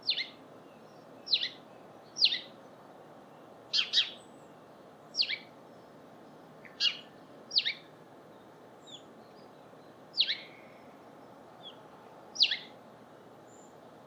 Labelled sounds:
House Sparrow (Passer domesticus)
- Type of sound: song